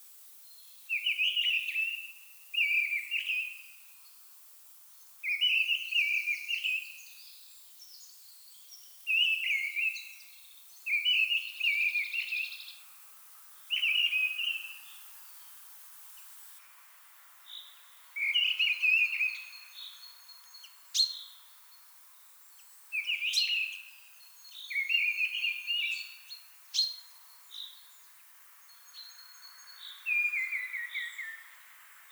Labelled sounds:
Mistle Thrush (Turdus viscivorus)
- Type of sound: song